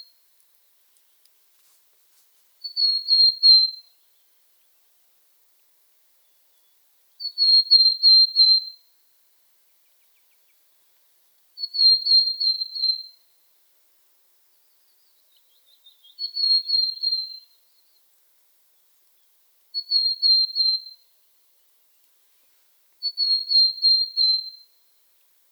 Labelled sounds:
Willow Tit (Poecile montanus)
- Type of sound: call